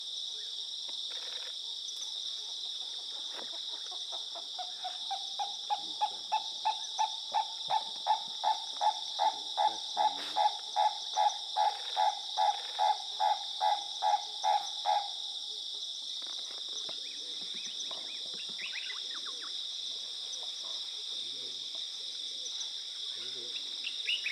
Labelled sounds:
Purple-crested Turaco (Gallirex porphyreolophus)
- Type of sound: call
- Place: Kuro Ranger Post, Babati Rural, Manyara Region, Tanzania
- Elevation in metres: 1200
- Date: 2024-04-04 16:00